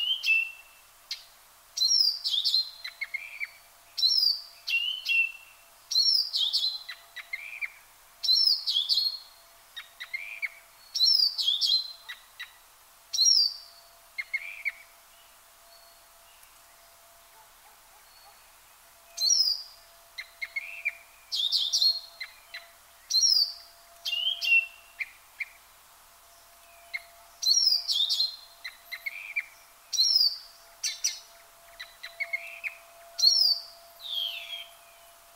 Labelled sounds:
Blyth's Reed Warbler (Acrocephalus dumetorum)